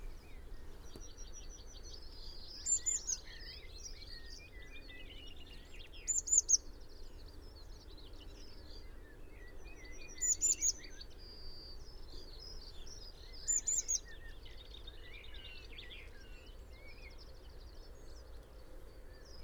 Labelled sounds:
Eurasian Blue Tit (Cyanistes caeruleus)
- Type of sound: call
- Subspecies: obscurus
- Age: adult
- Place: Ryedale District (near West Lutton), North Yorkshire, England, United Kingdom
- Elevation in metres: 100
- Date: 2022-05-18 07:19